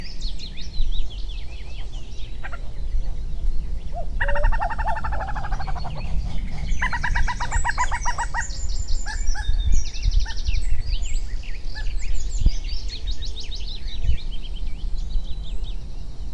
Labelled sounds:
Common Cuckoo (Cuculus canorus)
- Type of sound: call, song
- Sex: male, uncertain
- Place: Bishops Wood, near Chipnall, Shropshire/Staffordshire, England, United Kingdom
- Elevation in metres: 140
- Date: 2022-06-08 07:00
- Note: Unusual song/call variant from a perched cuckoo (sex unknown - male in vicinity)